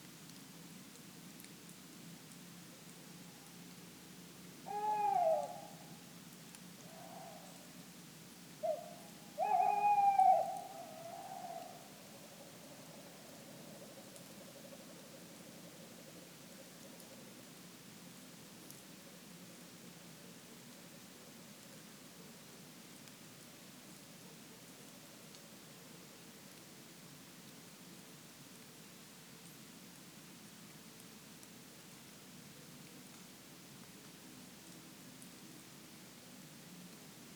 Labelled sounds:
Tawny Owl (Strix aluco)
- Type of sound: song